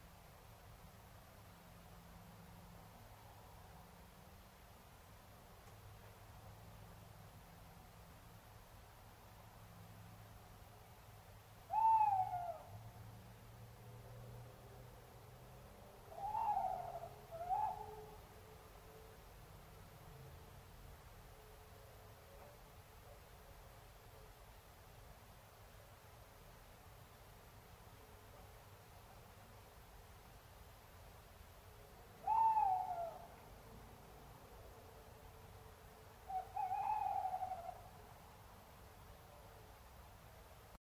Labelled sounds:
Tawny Owl (Strix aluco)
- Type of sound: song